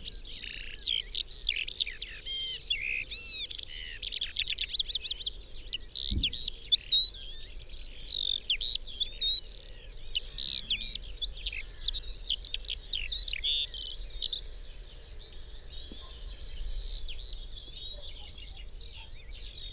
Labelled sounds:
Eurasian Skylark (Alauda arvensis)
- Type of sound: song